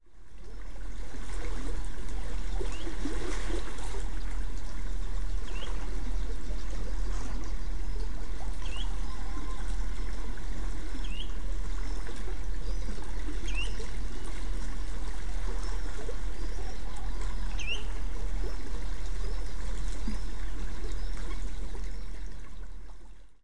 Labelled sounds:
Spotted Redshank (Tringa erythropus)
- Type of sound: call, flight call
- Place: Robertsfors Ö, Robertsfors Municipality, Västerbottens län, Sweden
- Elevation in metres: 0
- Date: 2022-07-21 07:00